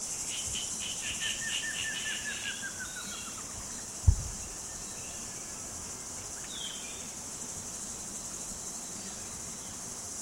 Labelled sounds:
Plain Antvireo (Dysithamnus mentalis)
- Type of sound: song
- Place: La Playa de Belen, ANUC Los Estoraques, Sector Piritama, Norte de Santander, Colombia
- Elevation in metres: 1650
- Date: 2005-06-26 17:26